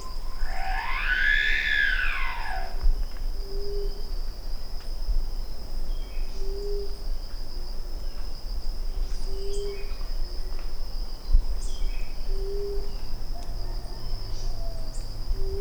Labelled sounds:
Wattled Guan (Aburria aburri)
- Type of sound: song